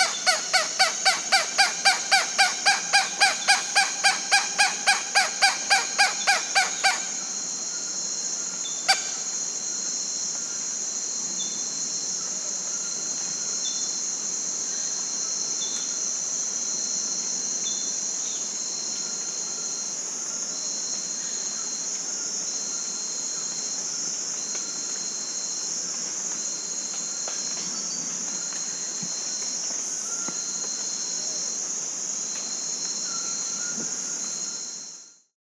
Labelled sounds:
Bicolored Hawk (Accipiter bicolor)
- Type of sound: call